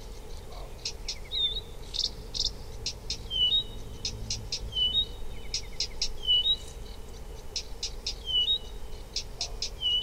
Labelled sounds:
Blyth's Reed Warbler (Acrocephalus dumetorum)